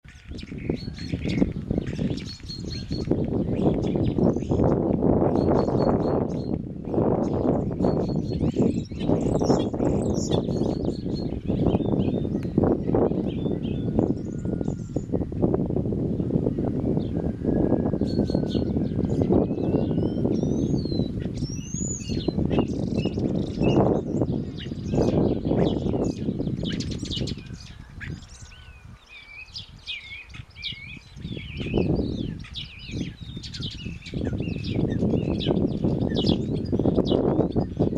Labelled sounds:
Common Starling (Sturnus vulgaris)
- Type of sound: song
- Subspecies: vulgaris
- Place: Toky, Pidvolochys'kyi district, Ternopil's'ka oblast, Ukraine
- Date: 2017-04-02 11:06